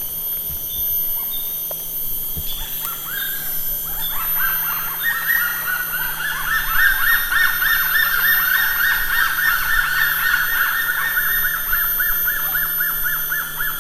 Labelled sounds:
Bushy-crested Hornbill (Anorrhinus galeritus)
- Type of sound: call